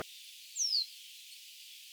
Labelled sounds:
Common Reed Bunting (Emberiza schoeniclus)
- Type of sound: call
- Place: Gedser Odde, Gedser Point, most southern point of Scandinavia, Denmark
- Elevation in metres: 8
- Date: 2021-04-01 09:49